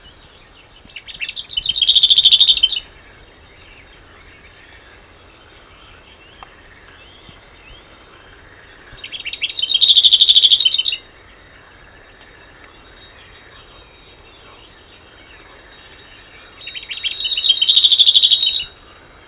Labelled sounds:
Lesser Whitethroat (Curruca curruca)
- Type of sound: song
- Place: Gedser, Frisenfelt pond, Denmark
- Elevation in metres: 4
- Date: 2014-06-08 04:06
- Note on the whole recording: Second year with presumable the same individual visting Gedser with this non-typical song/call of the species in this part of the range. Speculate if this could be caucasica?However, Shirihai et al. (2001) sunk this taxon in the nominate. Presently IOC keeps it as a subspecies